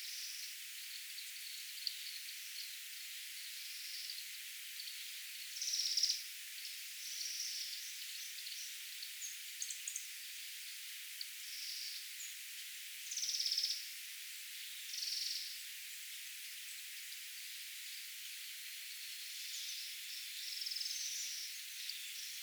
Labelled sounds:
Thorn-tailed Rayadito (Aphrastura spinicauda)
- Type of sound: call